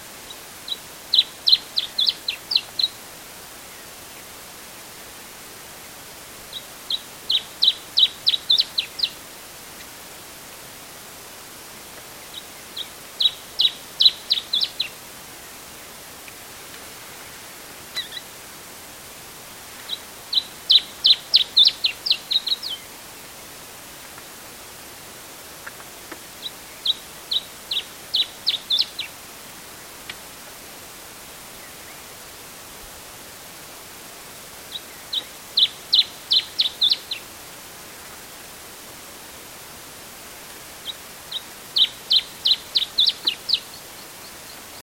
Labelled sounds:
Cape Bunting (Emberiza capensis)
- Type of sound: song
- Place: Graaff-Reinet, Western District, Eastern Cape, South Africa
- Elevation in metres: 900
- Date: 2017-08-23 16:00